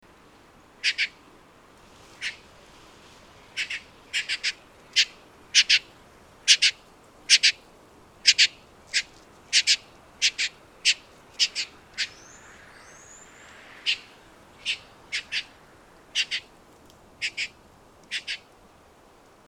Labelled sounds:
Grey-barred Wren (Campylorhynchus megalopterus)
- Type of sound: song
- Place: Cerro San Felipe, Oaxaca, Mexico
- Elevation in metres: 2900
- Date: 2013-04-03 14:00